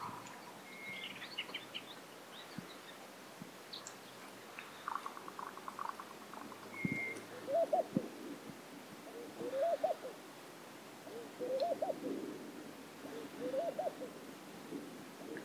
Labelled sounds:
Brubru (Nilaus afer)
- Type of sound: song
- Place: Klerksdorp, Southern DC, North West, South Africa
- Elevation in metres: 1400
- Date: 2018-06-24 08:30